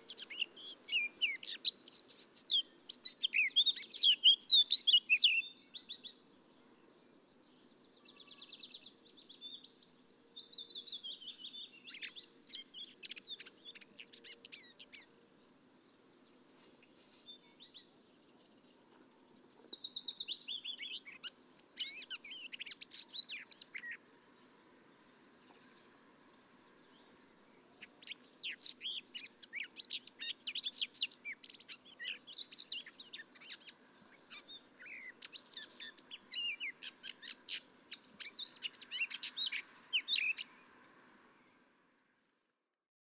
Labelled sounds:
Eurasian Blackcap (Sylvia atricapilla)
- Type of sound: song